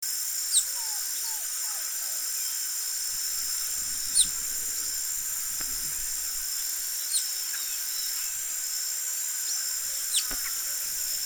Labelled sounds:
Rufous-bellied Thrush (Turdus rufiventris)
- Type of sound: call
- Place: Porto Seguro, Bahia, Brazil
- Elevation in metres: 80
- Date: 2017-05-16 07:00